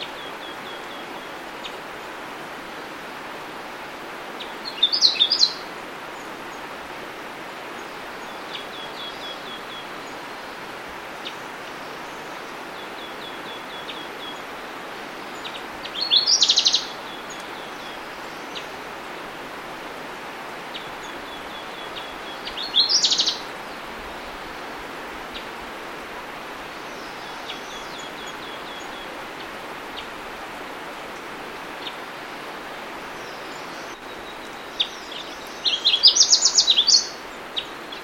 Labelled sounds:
Martens's Warbler (Phylloscopus omeiensis)